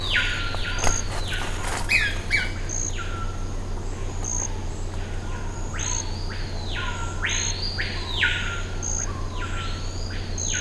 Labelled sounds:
Brownish Twistwing (Cnipodectes subbrunneus)
- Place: Brazil
- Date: 2009-05-04